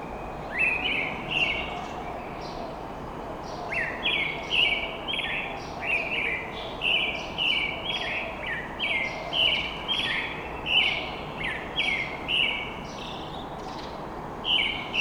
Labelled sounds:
Pale Thrush (Turdus pallidus)